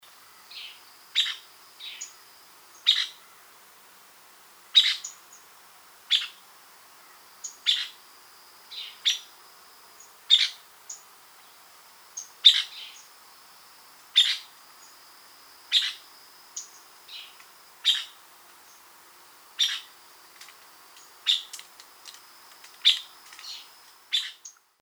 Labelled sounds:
White-spotted Woodpecker (Veniliornis spilogaster)
- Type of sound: call
- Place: Baía de Guaratuba. Rio São João, Brazil
- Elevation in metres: 0
- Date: 2002-07-01 14:07
- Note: Secondary growth on white sand, near river. This is Call A in our DVD-ROM 'Birds of Brazil'